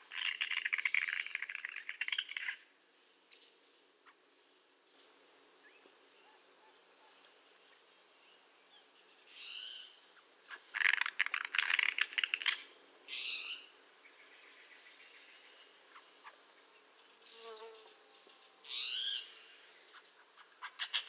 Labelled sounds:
Steller's Jay (Cyanocitta stelleri)
- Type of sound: call